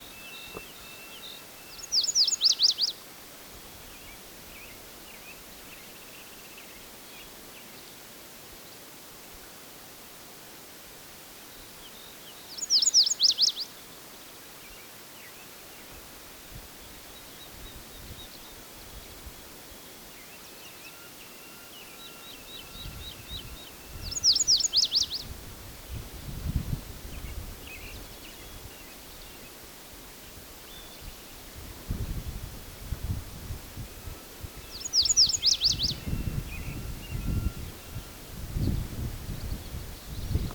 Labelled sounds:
Lazuli Bunting (Passerina amoena)
- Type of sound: song
- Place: Bear Canyon, Pryor Mountains, Carbon County, Montana, United States
- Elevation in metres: 1600
- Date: 2017-05-20 10:09